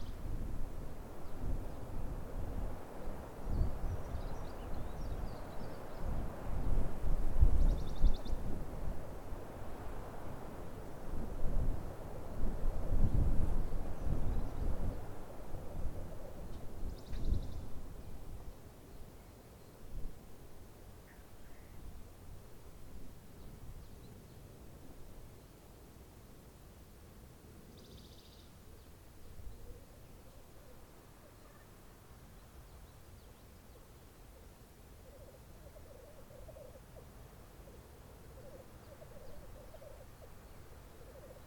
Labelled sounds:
Black Grouse (Lyrurus tetrix)
- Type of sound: song